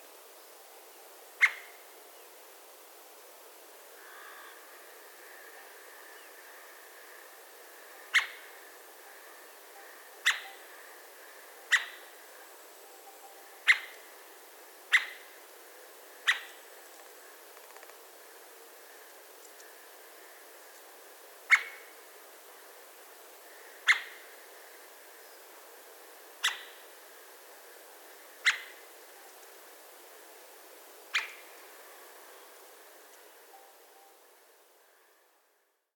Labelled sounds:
Eurasian Three-toed Woodpecker (Picoides tridactylus)
- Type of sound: call